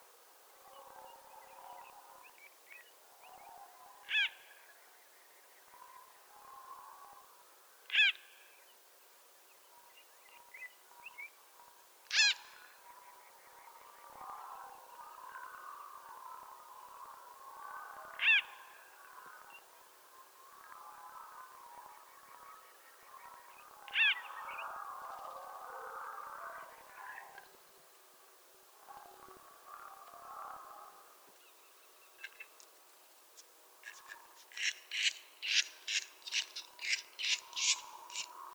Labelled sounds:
Cactus Wren (Campylorhynchus brunneicapillus)